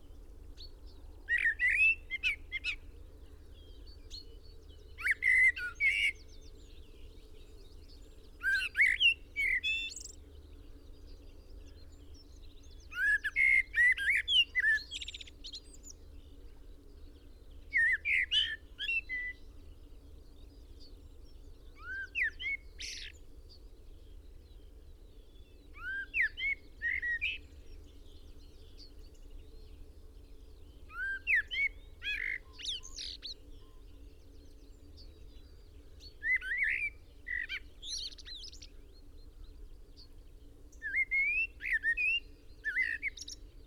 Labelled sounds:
Common Blackbird (Turdus merula)
- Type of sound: song